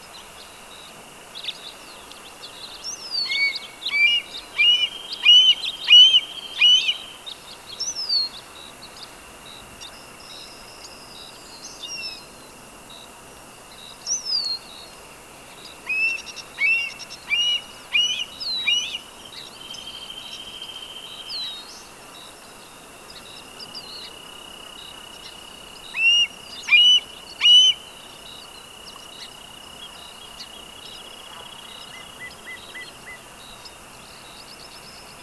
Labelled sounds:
Red-tailed Hawk (Buteo jamaicensis)
- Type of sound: call